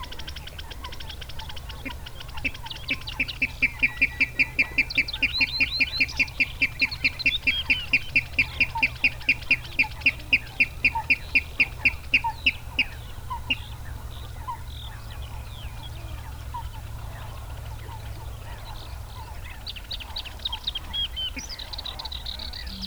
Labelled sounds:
Water Rail (Rallus aquaticus)